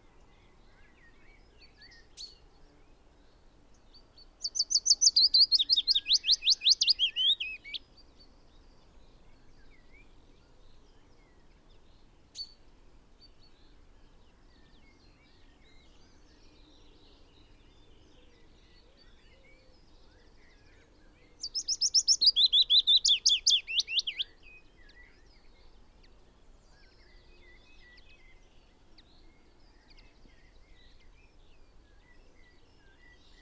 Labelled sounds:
Willow Warbler (Phylloscopus trochilus)
- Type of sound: song